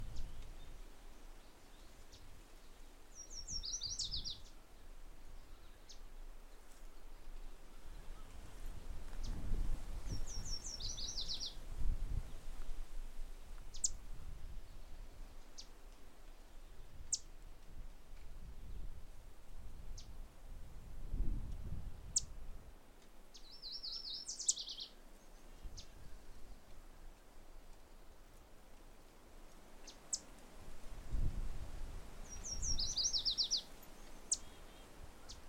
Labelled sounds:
American Yellow Warbler (Setophaga aestiva)
- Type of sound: call, song
- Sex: male
- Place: Waterton Lakes National Park, Alberta, Canada
- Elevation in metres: 1300
- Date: 2016-07-05 06:56
- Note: Minor wind noise